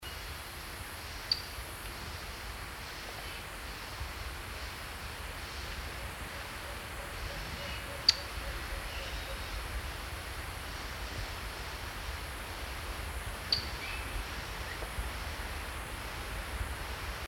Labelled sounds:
Makira Fantail (Rhipidura tenebrosa)
- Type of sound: call
- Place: Baranaigasi Ridge, Makira, Solomon Islands
- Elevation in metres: 900
- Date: 2006-12-02 13:30
- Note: Tape ref. A 30-31